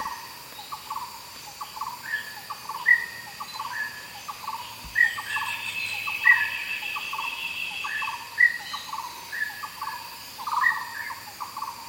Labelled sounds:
Blue-eared Barbet (Psilopogon duvaucelii)
- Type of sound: call